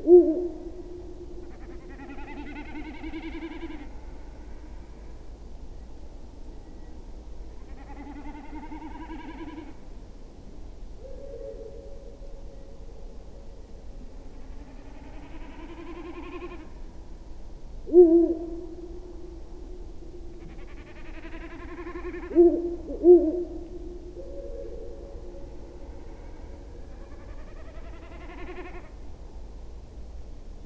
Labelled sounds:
Ural Owl (Strix uralensis)
- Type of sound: song